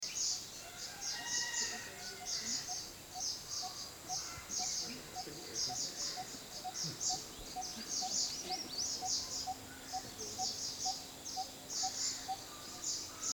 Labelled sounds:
Coppersmith Barbet (Psilopogon haemacephalus)
- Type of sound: song
- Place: Molem National Park, Goa, India
- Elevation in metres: 70
- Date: 2010-01-10
- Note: Split: Malabar barbet